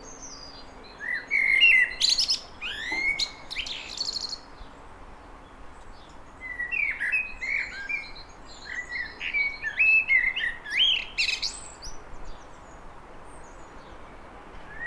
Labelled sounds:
Common Blackbird (Turdus merula)
- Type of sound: song